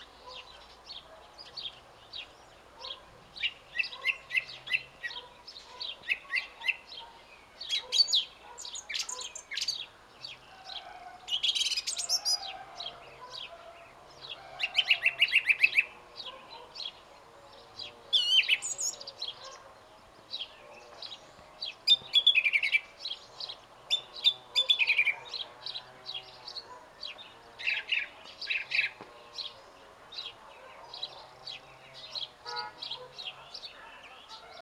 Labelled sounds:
Song Thrush (Turdus philomelos)
- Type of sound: song